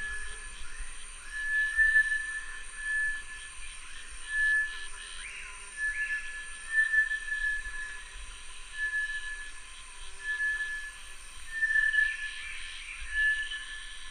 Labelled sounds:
Cinereous Tinamou (Crypturellus cinereus)